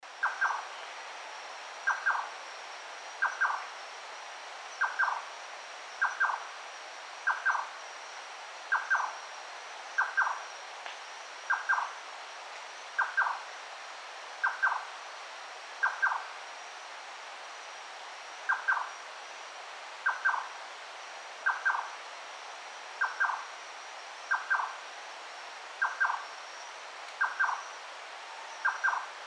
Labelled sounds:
Philippine Nightjar (Caprimulgus manillensis)
- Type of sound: song
- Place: Nug-As Forest, Alcoy, Cebu, Central Visayas, Philippines
- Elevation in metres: 750
- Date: 2020-03-02 05:08